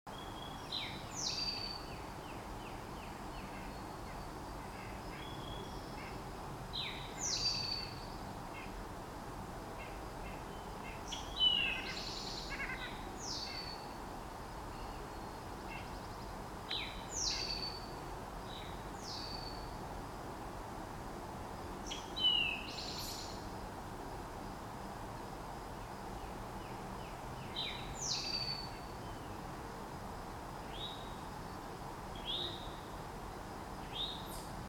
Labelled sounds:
Eastern Towhee (Pipilo erythrophthalmus)
- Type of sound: call, song
- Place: Wildcat Falls Conservation Area, Merrimack, New Hampshire, United States
- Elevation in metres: 60
- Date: 2018-06-06 16:30
- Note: Somewhat abbreviated song several of them were doing, more like 'drink-tea' than 'drink-your-tea.' Many individuals in a power line right-of-way, recording was taken at the border between the shrubby young forest of the ROW and the mixed forest